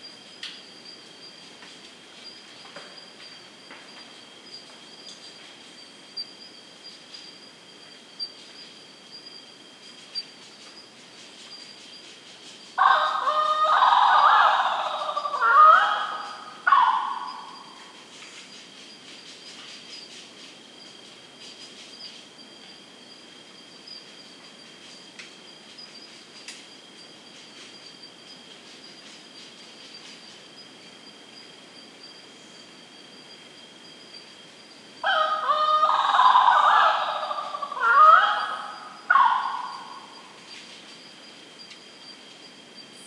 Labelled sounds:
Orange-footed Scrubfowl (Megapodius reinwardt)
- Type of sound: song